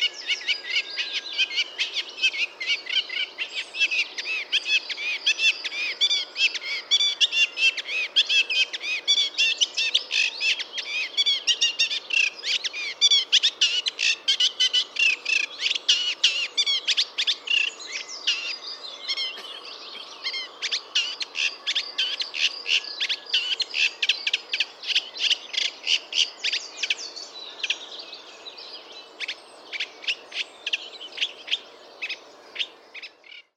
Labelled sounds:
Eurasian Reed Warbler (Acrocephalus scirpaceus)
- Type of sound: song